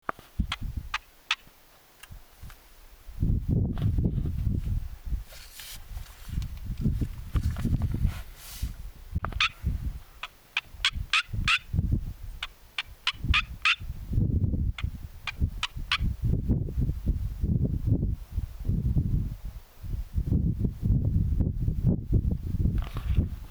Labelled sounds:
Northern Black Korhaan (Afrotis afraoides)
- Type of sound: call
- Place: Westend, near Jagersfontein rd, Free State, South Africa
- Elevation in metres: 1400
- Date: 2018-12-10 18:00